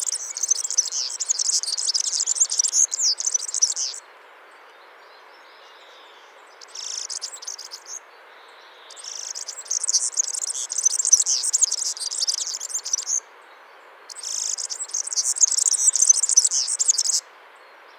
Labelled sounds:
European Serin (Serinus serinus)
- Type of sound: song